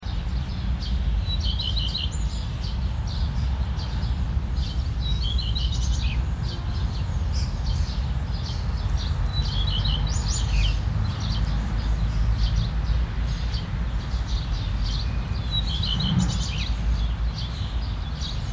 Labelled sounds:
Common Redstart (Phoenicurus phoenicurus)
- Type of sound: song
- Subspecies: phoenicurus
- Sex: male
- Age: adult
- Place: Miska likarnia #6 (near Dnipropetrovs'k), Dnipropetrovs'ka oblast, Ukraine
- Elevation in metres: 80
- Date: 2021-05-29 12:30